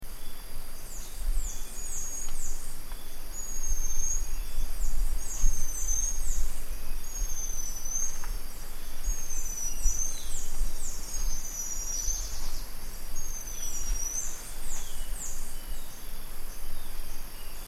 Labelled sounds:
Andean Laniisoma (Laniisoma buckleyi)
- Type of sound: song
- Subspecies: buckleyi
- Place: Wildsumaco, 5km NW Guagua Sumaco, Napo, Ecuador
- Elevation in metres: 1400
- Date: 2008-09-13 11:00